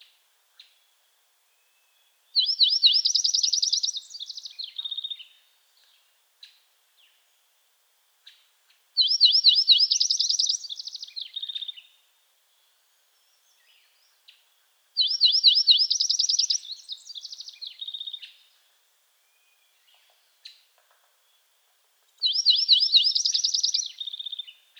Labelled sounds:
Yellow-eyed Junco (Junco phaeonotus)
- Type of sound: song